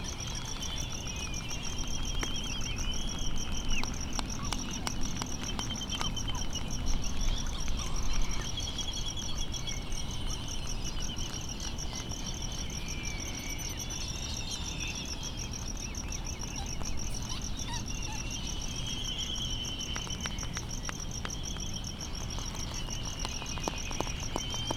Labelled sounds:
Laysan Albatross (Phoebastria immutabilis)